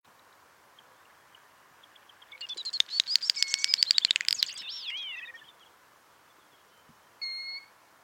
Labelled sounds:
Great Snipe (Gallinago media)
- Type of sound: song
- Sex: male
- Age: adult
- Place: Skjellbreid, Lierne Municipality, Trøndelag, Norway
- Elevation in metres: 650
- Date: 2020-06-20 23:00